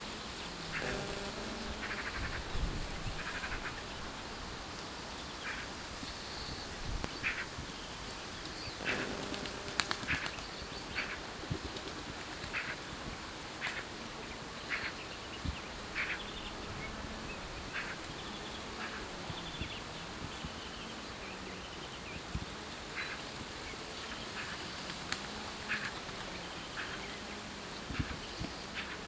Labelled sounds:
Eurasian Magpie (Pica pica)
- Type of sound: call
- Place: Luz de Tavira (near Santa Luzia), Tavira, Faro, Portugal
- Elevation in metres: 10
- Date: 2019-03-07 17:00